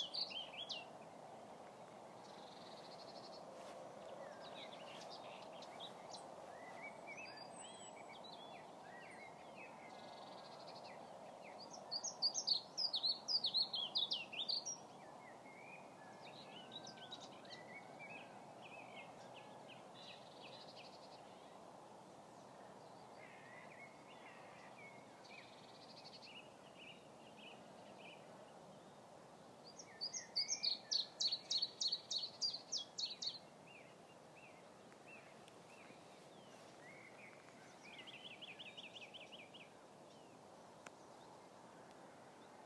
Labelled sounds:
Willow Warbler (Phylloscopus trochilus)